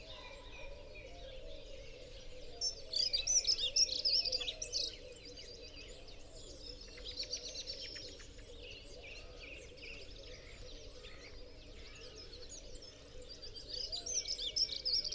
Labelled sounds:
Dunnock (Prunella modularis)
- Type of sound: call, song
- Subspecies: modularis
- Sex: male
- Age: adult
- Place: Ryedale District, (near Helperthorpe), North Yorkshire, England, United Kingdom
- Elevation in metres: 80
- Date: 2021-02-21 07:08
- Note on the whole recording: Dunnock call ... song ... dpa 4060s clipped to twigs to Zoom H5 ... taken from extended recording ... background noise